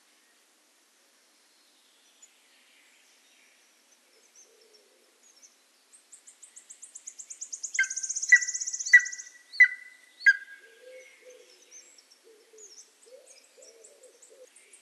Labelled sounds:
Greater Spotted Eagle (Clanga clanga)
- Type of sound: call